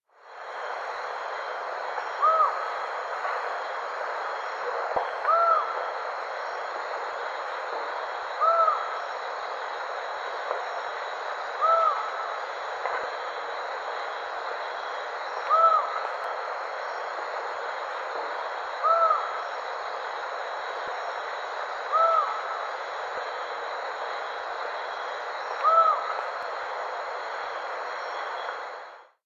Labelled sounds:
Collared Forest Falcon (Micrastur semitorquatus)
- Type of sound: song
- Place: Amazon Manu Lodge, Madre de Dios, Peru
- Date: 2009-07-24 05:30
- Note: ID certainty 100%. (Archiv. tape 544 side A track 38 seq. A)